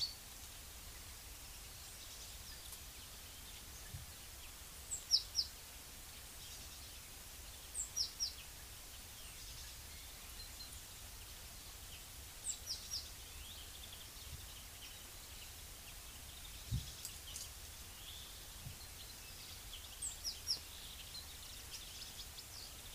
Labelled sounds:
Great Tit (Parus major)
- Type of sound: call